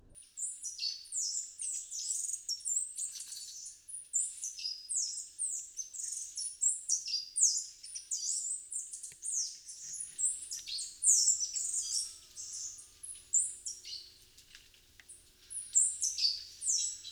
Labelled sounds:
Green-striped Brushfinch (Arremon virenticeps)
- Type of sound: song
- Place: Mex DF entrance Desierto de los Leones, Mexico
- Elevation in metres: 2900
- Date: 2020-07-23 07:30